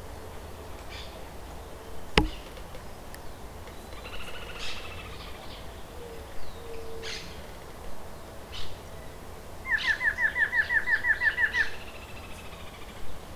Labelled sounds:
Variable Antshrike (Thamnophilus caerulescens)
- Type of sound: song